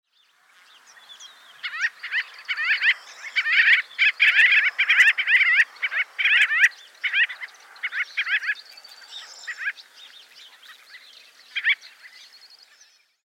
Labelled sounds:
Gull-billed Tern (Gelochelidon nilotica)
- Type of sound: call
- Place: Sierra Sur (near Lantejuela), Sevilla, Andalucía, Spain
- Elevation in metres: 150
- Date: 2019-04-14 11:00